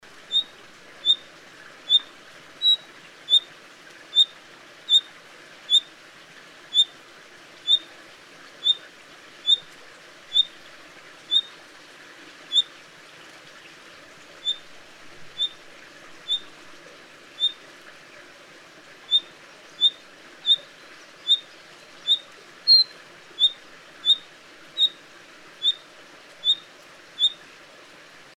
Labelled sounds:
Common Redstart (Phoenicurus phoenicurus)
- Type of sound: call, series of calls
- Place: Ulytau, Kazakhstan
- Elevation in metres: 713
- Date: 2011-04-28 08:11